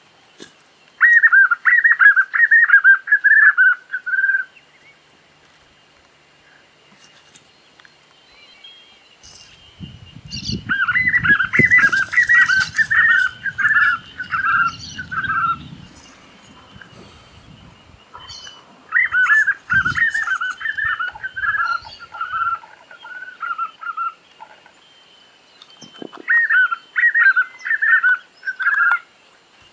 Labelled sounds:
White-eared Puffbird (Nystalus chacuru)
- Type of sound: song
- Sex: female, male
- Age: adult
- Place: Setor Samambaia, mata seca, perto da UFG-Agronomia, Goiânia-Goiás, Brazil
- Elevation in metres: 750
- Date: 2019-10-22 8:34